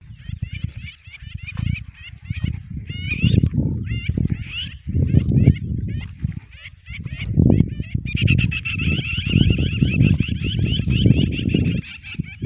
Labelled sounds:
Crowned Lapwing (Vanellus coronatus)
- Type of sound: call, flight call
- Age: adult
- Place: Mandegee farm, oloitoktok, Kenya
- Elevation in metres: 1500
- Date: 2020-11-17 17:18